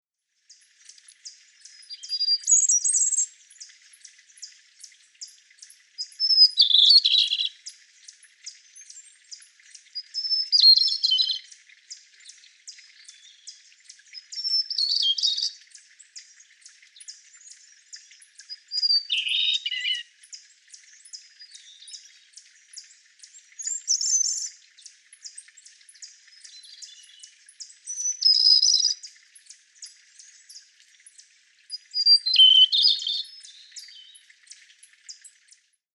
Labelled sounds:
Black-billed Nightingale-Thrush (Catharus gracilirostris)
- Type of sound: song
- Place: Mirador de Quetzales, km70 Cerro de la Muerte, San José, Costa Rica
- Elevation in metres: 2750
- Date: 2010-03-17 16:10
- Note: (Background: Green Violetear)